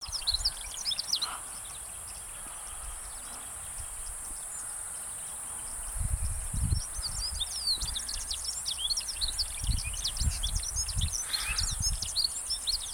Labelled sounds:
Cape Canary (Serinus canicollis)
- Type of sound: call
- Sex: male
- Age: adult
- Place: Hwiti Mountain, Haernertsburg, Limpopo, South Africa
- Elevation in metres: 1800
- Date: 2021-11-28 09:00